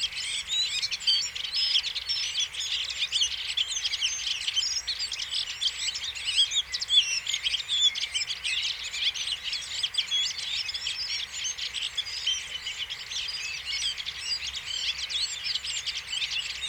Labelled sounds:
Redwing (Turdus iliacus)